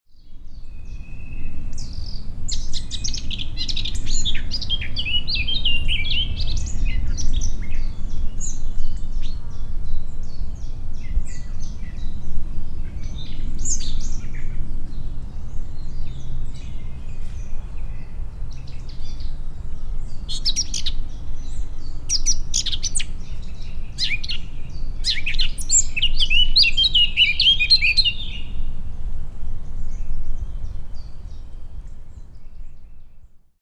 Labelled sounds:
Eurasian Blackcap (Sylvia atricapilla)
- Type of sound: call, song
- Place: Domaine de Ripaille, Haute-Savoie, Rhone-Alpes, France
- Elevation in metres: 400
- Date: 2013-04-17